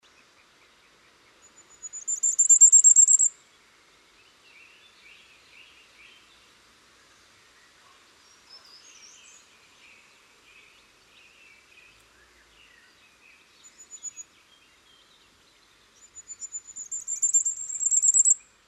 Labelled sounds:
Common Firecrest (Regulus ignicapilla)
- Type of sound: song
- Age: adult
- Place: Abrera, El Baix Llobregat, Catalunya, Spain
- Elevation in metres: 100
- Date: 2023-05-11 18:30